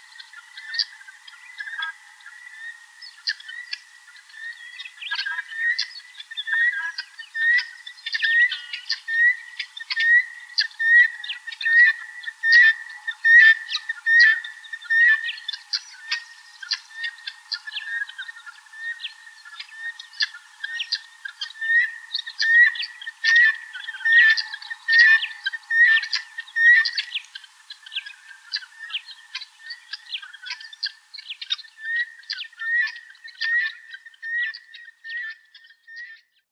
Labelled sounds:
Helmeted Guineafowl (Numida meleagris)
- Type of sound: call